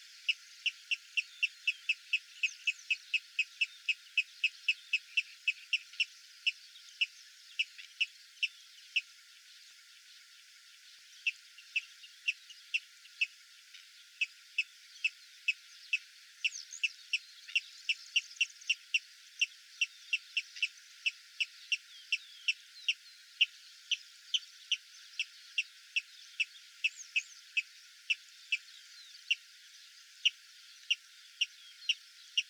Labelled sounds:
Water Rail (Rallus aquaticus)
- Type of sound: call